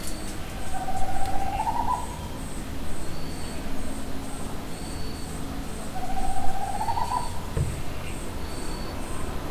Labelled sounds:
Tropical Screech Owl (Megascops choliba)
- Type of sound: song
- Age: adult
- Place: Tijuca, Teresópolis, Rio de Janeiro, Brazil
- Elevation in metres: 900
- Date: 2020-01-01 04:00
- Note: Backyard garden